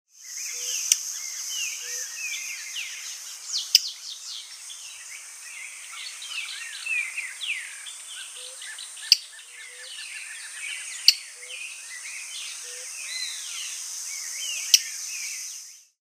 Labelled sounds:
Maranon Crescentchest (Melanopareia maranonica)
- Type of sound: call
- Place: Las Juntas, Cajamarca, Peru
- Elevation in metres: 460
- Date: 2011-01-06